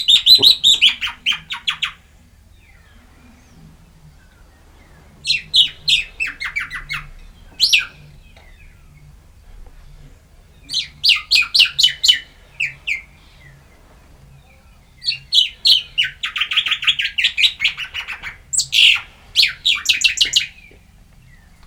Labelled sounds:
White-browed Sparrow-Weaver (Plocepasser mahali)
- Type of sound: song